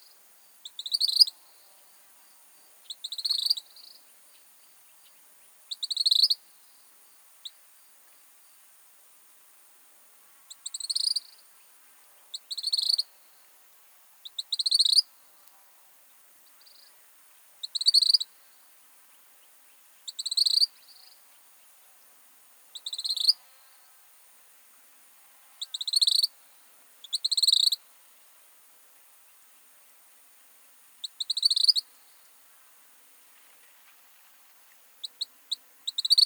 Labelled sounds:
Grey Kingbird (Tyrannus dominicensis)